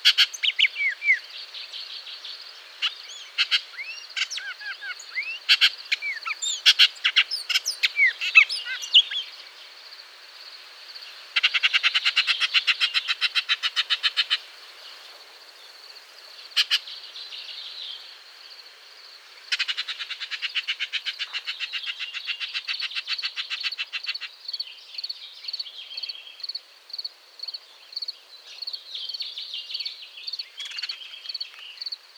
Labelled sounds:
Bullock's Oriole (Icterus bullockii)